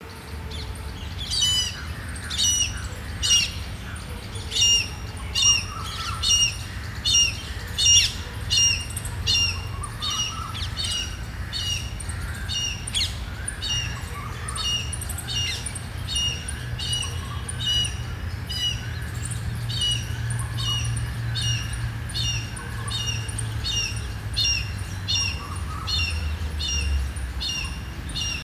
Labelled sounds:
Indian Grey Hornbill (Ocyceros birostris)
- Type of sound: call
- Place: Pune, Pune, Maharashtra, India
- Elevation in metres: 550
- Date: 2018-05-21 06:30
- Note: There were three birds on the canopy with two calling